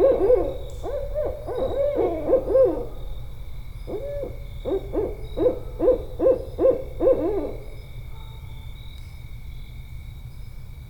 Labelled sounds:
Great Horned Owl (Bubo virginianus)
- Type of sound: call